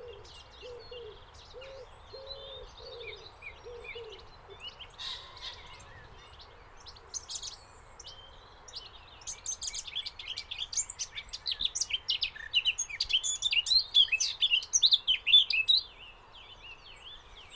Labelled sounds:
Eurasian Blackcap (Sylvia atricapilla)
- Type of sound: song